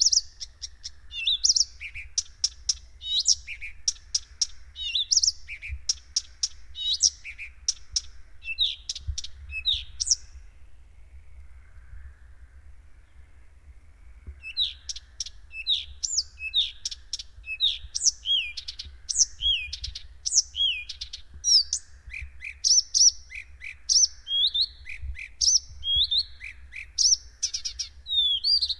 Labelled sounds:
Blyth's Reed Warbler (Acrocephalus dumetorum)